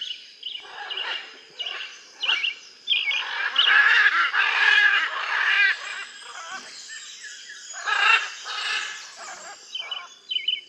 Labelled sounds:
Blue-and-yellow Macaw (Ara ararauna)
- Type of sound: call